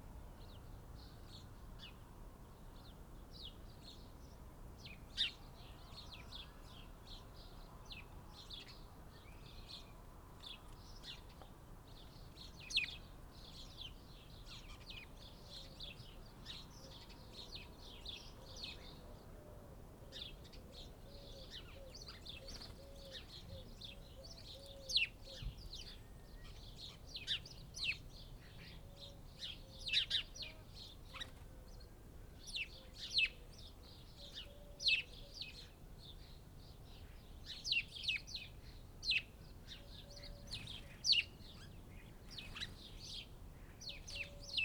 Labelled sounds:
House Sparrow (Passer domesticus)
- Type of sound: call